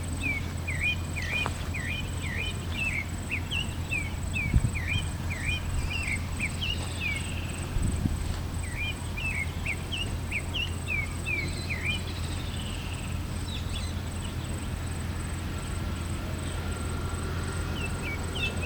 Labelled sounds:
African Thrush (Turdus pelios)
- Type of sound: song